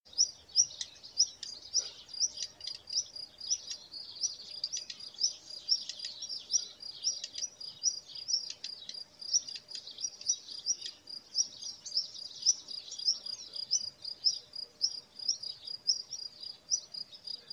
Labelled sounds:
Black Redstart (Phoenicurus ochruros)
- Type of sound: alarm call, call
- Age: adult
- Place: Kupina, Općina Oprisavci, Brodsko-posavska županija, Croatia
- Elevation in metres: 80
- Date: 2021-06-20 09:00